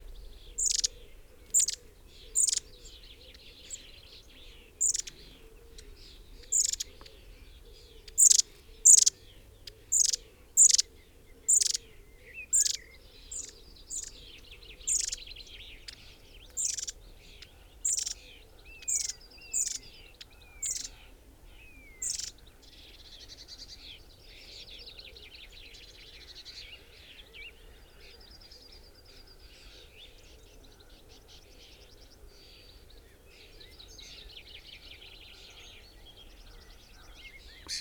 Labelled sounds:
Long-tailed Tit (Aegithalos caudatus)
- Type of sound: call
- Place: Ryedale District (near Helperthorpe), North Yorkshire, England, United Kingdom
- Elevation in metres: 80
- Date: 2016-05-27 05:19